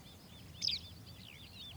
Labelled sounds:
Tawny Pipit (Anthus campestris)
- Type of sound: flight call
- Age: adult
- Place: Gmina Góra (near Radosław), Góra County, Lower Silesian Voivodeship, Poland
- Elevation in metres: 80
- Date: 2023-05-01 08:54
- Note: Small ploughed field adjacent to forest and meadows complex in a small river valley. No edit